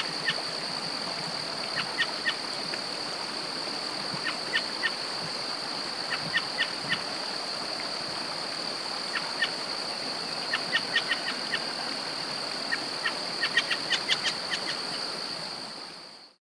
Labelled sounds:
Great Thrush (Turdus fuscater)
- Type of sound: call